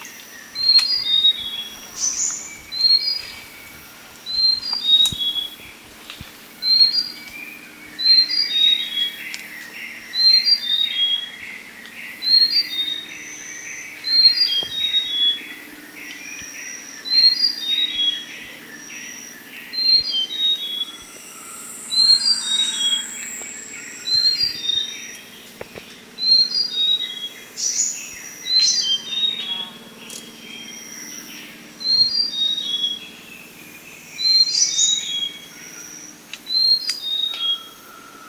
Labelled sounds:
Grey-chested Jungle Flycatcher (Cyornis umbratilis)
- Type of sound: song
- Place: Tuanan research station, Indonesia
- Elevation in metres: 2
- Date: 2009-11-10